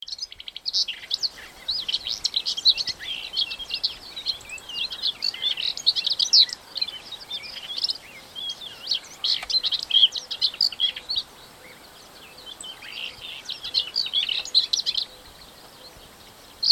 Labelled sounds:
Common Whitethroat (Curruca communis)
- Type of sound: song
- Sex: male
- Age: adult
- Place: Grmez, Ljubljansko barje, Ljubljana, Slovenia
- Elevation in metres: 280
- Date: 2020-05-24 11:30